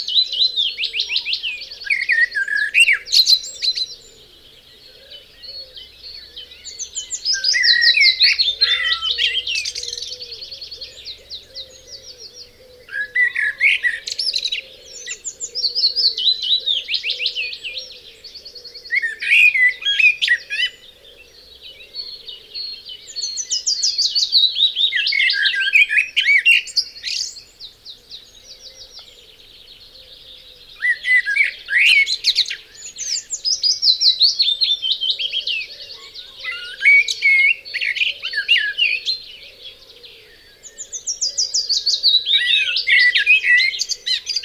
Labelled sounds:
Willow Warbler (Phylloscopus trochilus)
- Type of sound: song